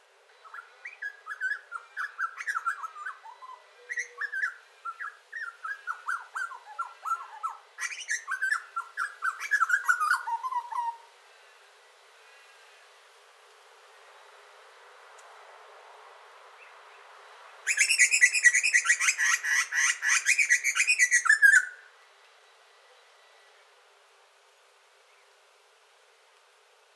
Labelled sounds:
Grey Butcherbird (Cracticus torquatus)
- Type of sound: call, song
- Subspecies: leucopterus
- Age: adult
- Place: Mount Lawley, Western Australia, Australia
- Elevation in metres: 30
- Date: 2020-10-31 11:30
- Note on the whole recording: Long sequence of loud rollicking song, some melodious and some aggression-type calls (no aggressor seen). Single bird calling from cover of mango tree. Was engaged in mimicry subsong immediately before recording but stopped prior to recording. Low frequency edit to remove car and wind noise